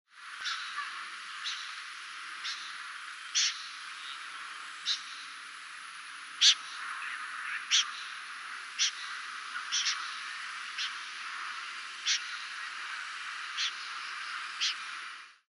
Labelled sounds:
Pin-tailed Snipe (Gallinago stenura)